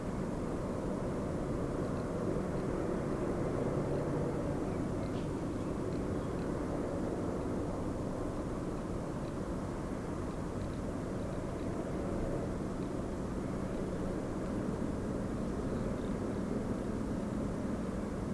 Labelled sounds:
Garganey (Spatula querquedula)
- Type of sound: nocturnal flight call
- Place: Mouroux, Seine-et-Marne, Île-de-France, France
- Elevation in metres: 140
- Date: 2022-03-16 04:00